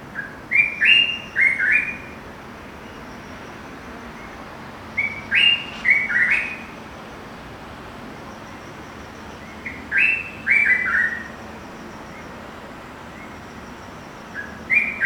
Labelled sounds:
Dark-capped Bulbul (Pycnonotus tricolor)
- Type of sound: song